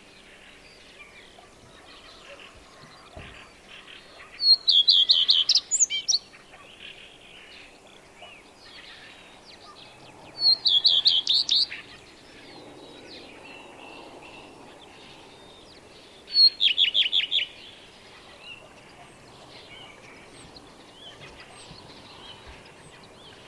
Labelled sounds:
Common Redstart (Phoenicurus phoenicurus)
- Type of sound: song